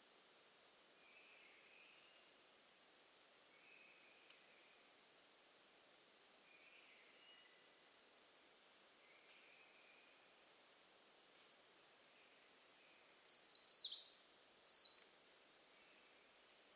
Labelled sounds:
Eurasian Treecreeper (Certhia familiaris)
- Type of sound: song